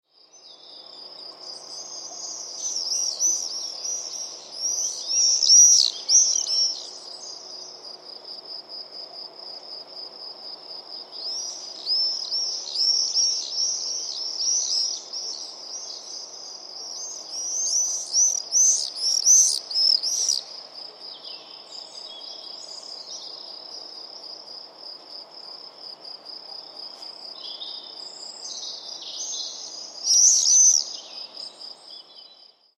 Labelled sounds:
Common Swift (Apus apus)
- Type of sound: flight call
- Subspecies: apus
- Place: Santa Mariña de Ribasar, Rois, Galicia, Spain
- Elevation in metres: 20
- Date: 2022-05-08 19:00